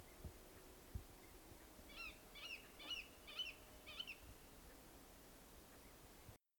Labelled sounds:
Tawny Owl (Strix aluco)
- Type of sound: aberrant, call
- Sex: female
- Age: adult
- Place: Arrondissement d'Abbeville (near Port-le-Grand), Somme, Hauts-de-France, France
- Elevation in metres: 10
- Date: 2021-04-30 00:10